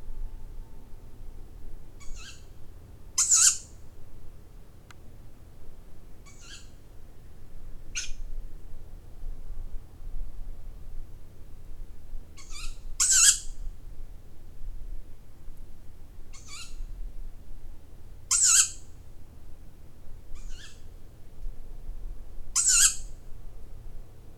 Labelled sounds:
Tawny Owl (Strix aluco)
- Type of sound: begging call